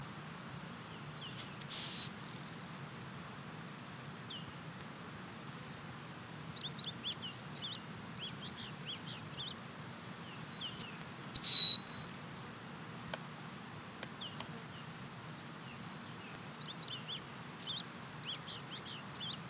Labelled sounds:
Grassland Sparrow (Ammodramus humeralis)
- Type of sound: song
- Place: Gran Sabana northern side, Bolivar, Venezuela
- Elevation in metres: 1100
- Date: 2002-07-29 07:00
- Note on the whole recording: ID certainty 100%. (Archiv. tape 155 side B track 2 seq. A)